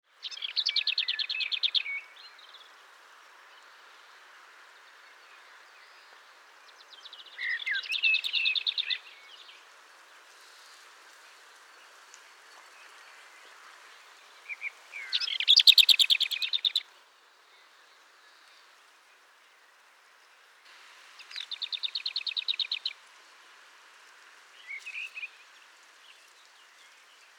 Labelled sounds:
Lesser Whitethroat (Curruca curruca)
- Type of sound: song
- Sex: male
- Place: Nantoux, Côte-d'Or, Bourgogne, France
- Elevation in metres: 320
- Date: 2019-05-13 08:30